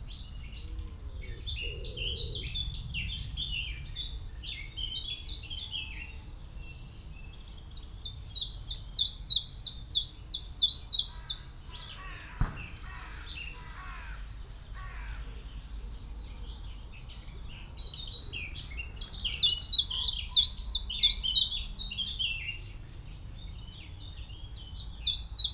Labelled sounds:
Common Chiffchaff (Phylloscopus collybita)
- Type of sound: song